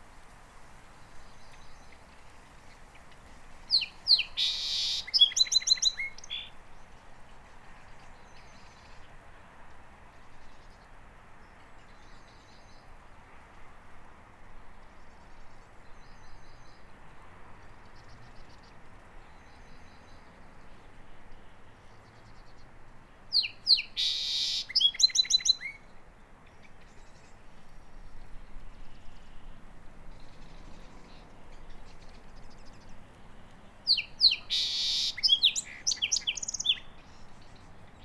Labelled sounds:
Song Sparrow (Melospiza melodia)
- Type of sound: song